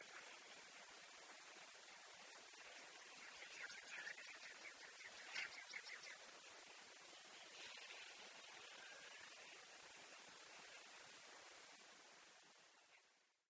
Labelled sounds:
Common Shelduck (Tadorna tadorna)
- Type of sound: flight call
- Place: La Faute-sur-Mer, Vendée, Pays de la Loire, France
- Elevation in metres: 0
- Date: 2021-01-03 09:00